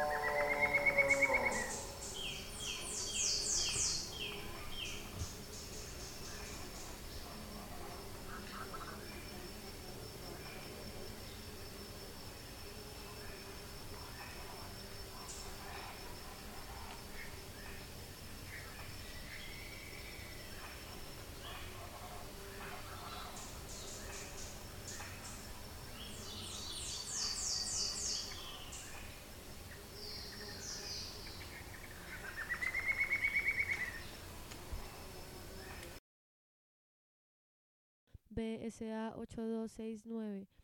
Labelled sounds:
Rusty-breasted Antpitta (Grallaricula ferrugineipectus)